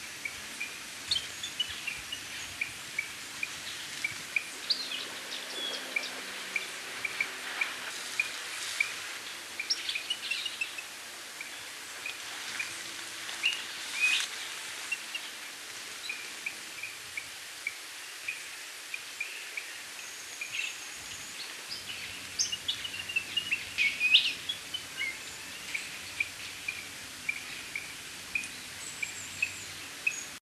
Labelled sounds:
Fire-eyed Diucon (Pyrope pyrope)